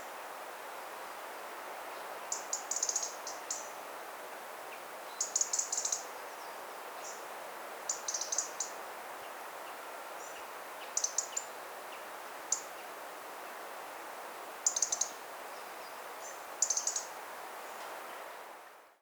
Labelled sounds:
European Robin (Erithacus rubecula)
- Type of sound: call